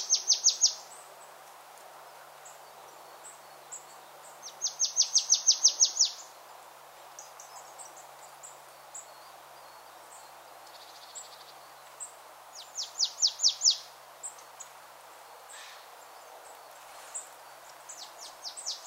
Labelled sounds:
Marsh Tit (Poecile palustris)
- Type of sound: song